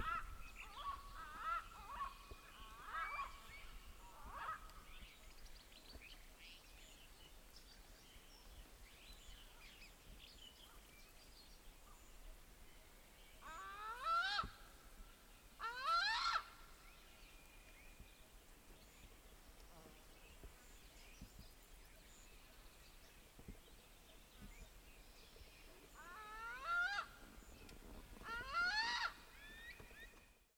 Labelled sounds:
Grey-headed Fish Eagle (Haliaeetus ichthyaetus)
- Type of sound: call